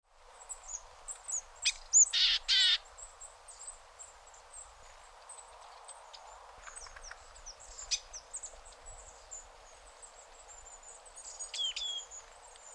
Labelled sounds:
Willow Tit (Poecile montanus)
- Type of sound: call, subsong
- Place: Gmina Lipowiec Kościelny, mławski, mazowieckie, Poland
- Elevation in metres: 170
- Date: 2017-01-30 11:30